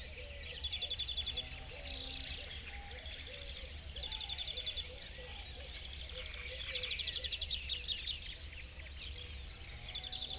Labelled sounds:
Marsh Frog (Pelophylax ridibundus)
- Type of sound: advertisement call